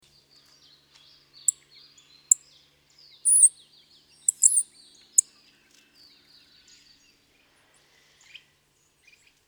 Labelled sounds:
Olive Sparrow (Arremonops rufivirgatus)
- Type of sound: call
- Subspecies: sumichrasti
- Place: Zipolite, Oaxaca, Mexico
- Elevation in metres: 40
- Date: 2013-04-06 07:10
- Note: natural vocalization; 'chip' and 'seet' calls from one of a trio of birds moving low through dense thorn scrub